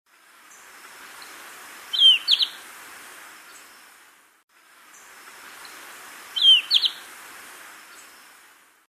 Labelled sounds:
Golden-faced Tyrannulet (Zimmerius chrysops)
- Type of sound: dawn song
- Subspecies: chrysops
- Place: Carchi: Chilma Alto, Ecuador
- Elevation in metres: 2180
- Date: 2002-04-28 06:00